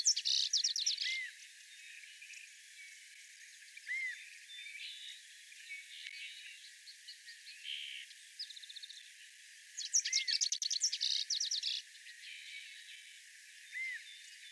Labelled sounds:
Rufous-crowned Sparrow (Aimophila ruficeps)
- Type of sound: song